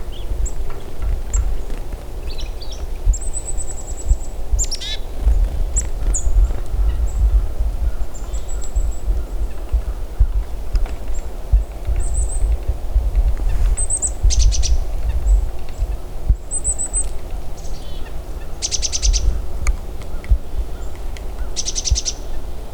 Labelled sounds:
American Tree Sparrow (Spizelloides arborea)